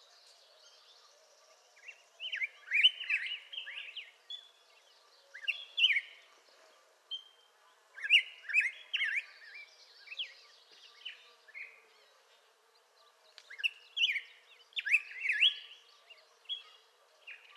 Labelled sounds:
Yellow Grosbeak (Pheucticus chrysopeplus)